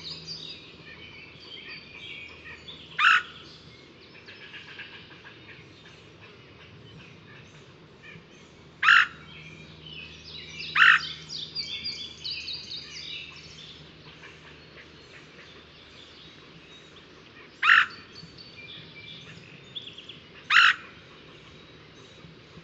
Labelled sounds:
Red-headed Woodpecker (Melanerpes erythrocephalus)